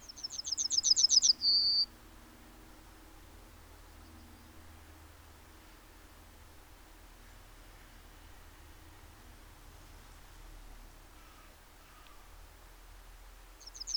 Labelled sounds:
Yellowhammer (Emberiza citrinella)